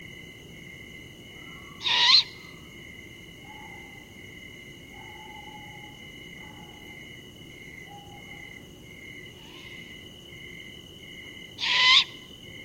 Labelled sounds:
Great Horned Owl (Bubo virginianus)
- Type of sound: begging call
- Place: East Loma Alta Drive, Altadena, Los Angeles County, California, United States
- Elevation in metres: 460
- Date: 2016-08-08 22:22